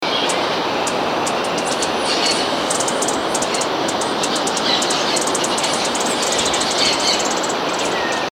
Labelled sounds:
Violet-headed Hummingbird (Klais guimeti)
- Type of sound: flight call
- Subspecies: merrittii
- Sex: male
- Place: Arenal Observatory Lodge, Fortuna, Costa Rica
- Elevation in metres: 750
- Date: 2019-07-16 07:00